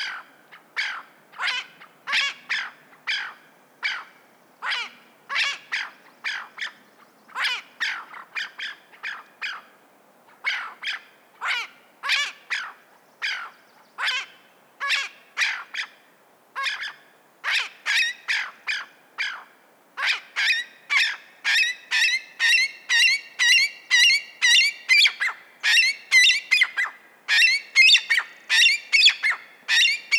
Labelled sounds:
Verreaux's Monal-Partridge (Tetraophasis obscurus)
- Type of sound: song